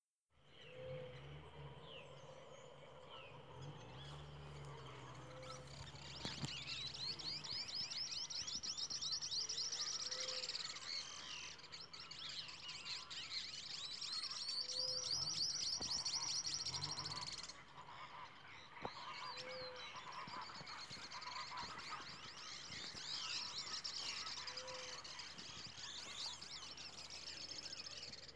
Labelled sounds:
Pale-headed Jacamar (Brachygalba goeringi)
- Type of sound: call
- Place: Caño Orosi, Finca Candalayes, Vereda Candalayes, Trinidad, Casanare, Colombia
- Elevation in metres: 150
- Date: 2017-03-22 08:30